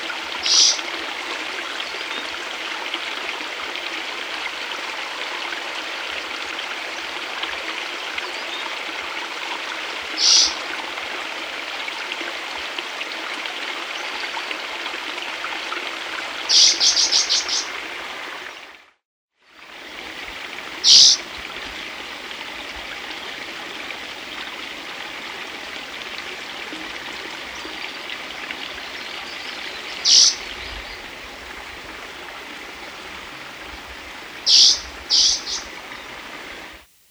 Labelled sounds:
Spotted Forktail (Enicurus maculatus)